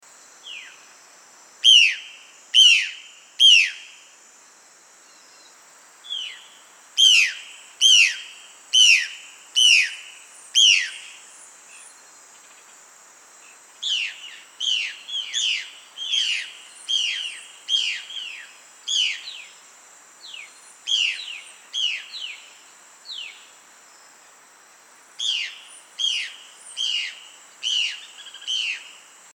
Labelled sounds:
Violaceous Jay (Cyanocorax violaceus)
- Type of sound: call
- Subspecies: violaceus
- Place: Maycu NR, Zamora Chinchipe, Ecuador
- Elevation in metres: 1000
- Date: 2018-04-01